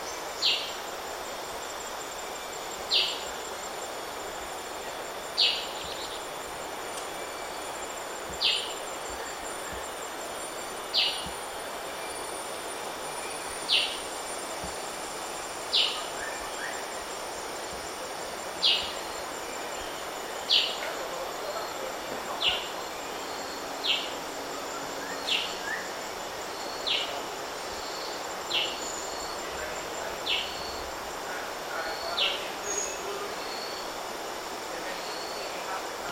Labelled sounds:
Black-headed Bulbul (Brachypodius melanocephalos)
- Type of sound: call
- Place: Taman Negara, Pahang, Malaysia
- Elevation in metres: 100
- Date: 2013-09-10 16:00